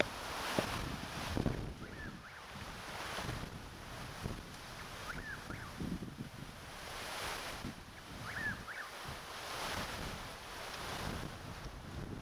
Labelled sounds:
Chuck-will's-widow (Antrostomus carolinensis)
- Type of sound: song
- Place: Virginia (near Cape Charles), Northampton County, Virginia, United States
- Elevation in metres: 10
- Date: 2017-05-06 21:30
- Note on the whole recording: This recording of a Chuck-will's-widow was obtained using a handheld Olympus LS-12 with windscreen. The file is RAW. The bird was singing from a mixed woodland that was predominantly pine with high grassy undergrowth. It sounded slightly overhead in the trees. It was not seen. Wind speeds were 15-20 MPH at the time of recording, it was dark, and the skies were partly cloudy with no precipitation